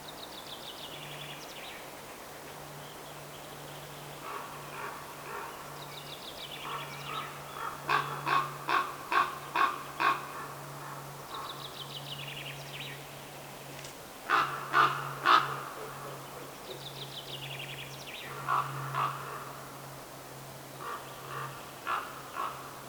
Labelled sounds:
Northern Raven (Corvus corax)